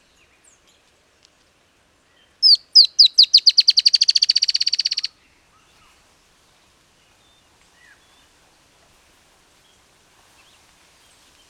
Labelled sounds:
Dusky-tailed Antbird (Drymophila malura)
- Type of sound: song